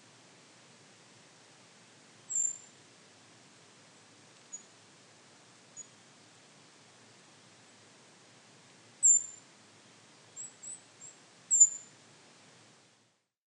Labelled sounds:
Eurasian Treecreeper (Certhia familiaris)
- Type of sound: call